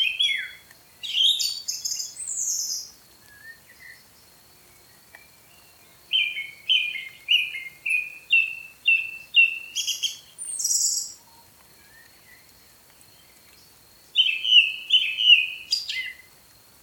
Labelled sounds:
Song Thrush (Turdus philomelos)
- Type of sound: song